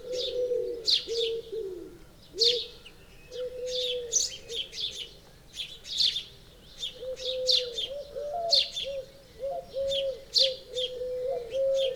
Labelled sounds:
Eurasian Tree Sparrow (Passer montanus)
- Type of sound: call